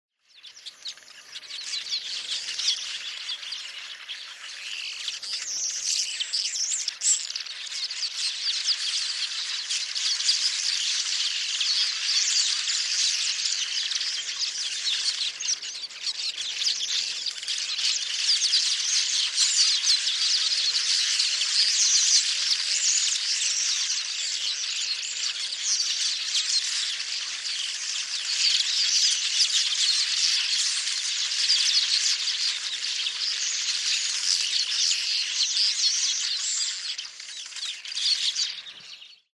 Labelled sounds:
Village Weaver (Ploceus cucullatus)
- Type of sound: call
- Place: Mkhuze Game Reserve, Kwazulu-Natal, South Africa
- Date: 2014-11-03 11:00